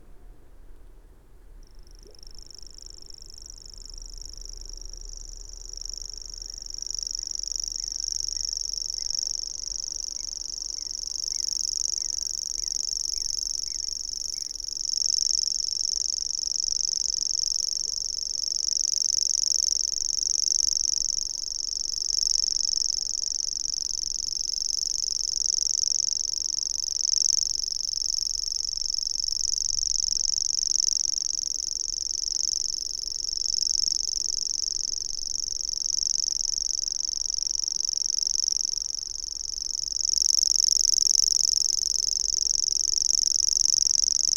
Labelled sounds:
Common Grasshopper Warbler (Locustella naevia)
- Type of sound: song
- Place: Dervaig, Argyll and Bute, Scotland, United Kingdom
- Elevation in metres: 0
- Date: 2011-05-02 21:34